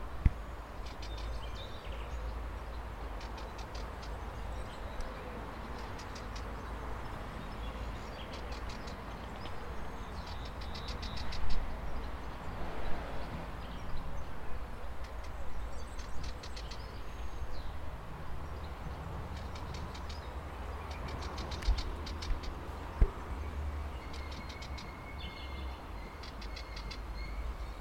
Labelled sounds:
Sardinian Warbler (Curruca melanocephala)
- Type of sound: call, subsong
- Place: Baix Camp (near Cambrils), Tarragona, Catalunya, Spain
- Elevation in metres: 0
- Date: 2020-06-11 11:30